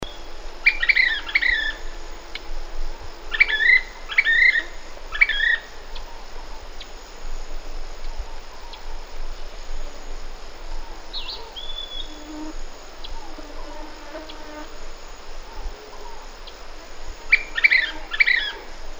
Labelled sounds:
Brown-crested Flycatcher (Myiarchus tyrannulus)
- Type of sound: canto
- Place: Área 3 - Consultoria Terracal, Guadalupe-PI, Piauí, Brazil
- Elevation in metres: 180
- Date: 2015-03-14 07:05
- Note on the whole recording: perch-height:1.5m; habitat:Cerrado/Caatinga; recorder:Sony PCM-M10; microphone:Sennheiser ME-066; volume setting:5.; weather:Ensolarado